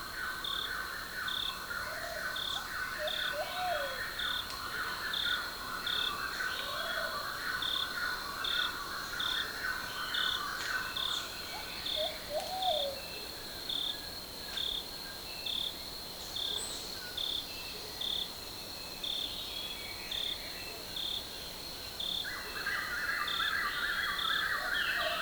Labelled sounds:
Chestnut Wood Quail (Odontophorus hyperythrus)
- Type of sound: song